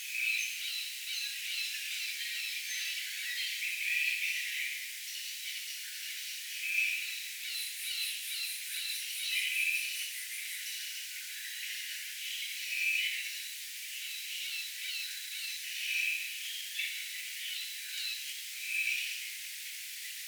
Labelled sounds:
Dark Batis (Batis crypta)
- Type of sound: song